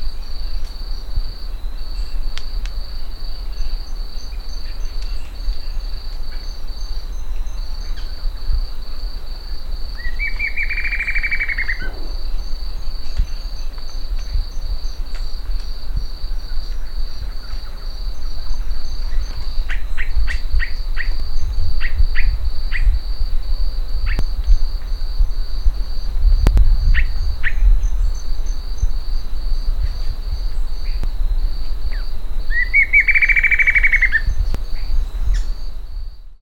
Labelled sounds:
Ash-throated Antwren (Herpsilochmus parkeri)
- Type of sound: call, song
- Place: Mishquiyacu, San Martin, Peru
- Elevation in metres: 1200
- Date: 2008-12-14 10:50
- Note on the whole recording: Male after playback; scores for song